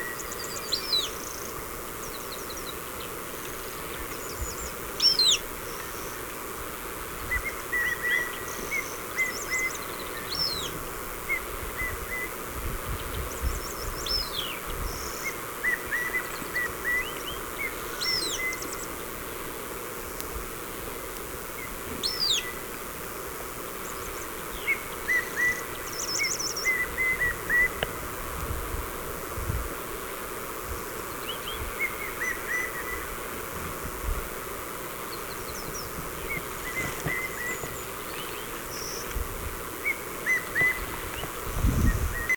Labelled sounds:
Tawny Antpitta (Grallaria quitensis)
- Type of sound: song